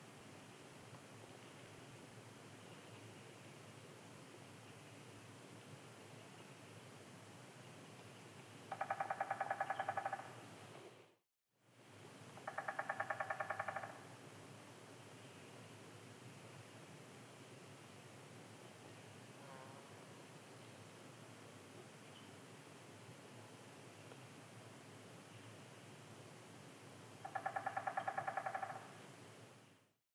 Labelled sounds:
American Three-toed Woodpecker (Picoides dorsalis)
- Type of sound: drumming